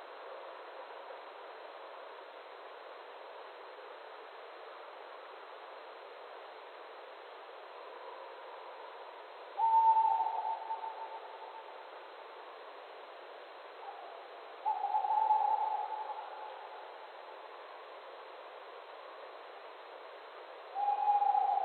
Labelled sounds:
Tawny Owl (Strix aluco)